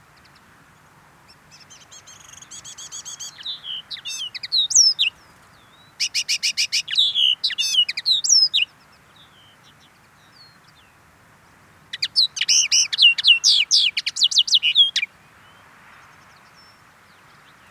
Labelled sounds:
Common Linnet (Linaria cannabina)
- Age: adult
- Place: Ringhals udde, Värö, Sweden
- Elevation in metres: 10
- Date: 2022-05-22 07:30